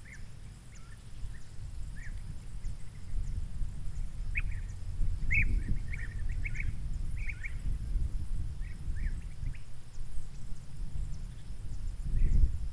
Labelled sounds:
European Bee-eater (Merops apiaster)